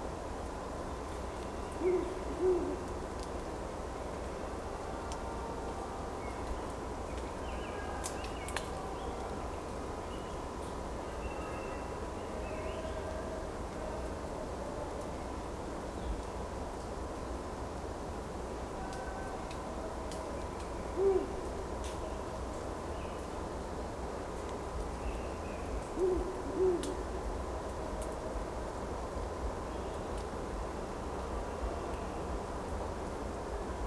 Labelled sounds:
Ural Owl (Strix uralensis)